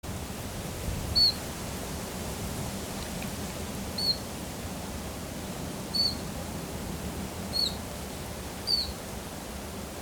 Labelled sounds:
Common Chiffchaff (Phylloscopus collybita)
- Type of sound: call
- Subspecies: tristis
- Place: Kharabalinskiy rayon, Astrakhanskaya oblast', Russian Federation
- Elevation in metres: -20
- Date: 2016-10-15 08:00